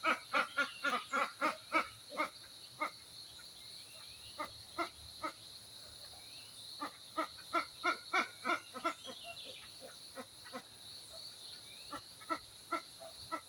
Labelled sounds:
Boat-billed Heron (Cochlearius cochlearius)
- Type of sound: song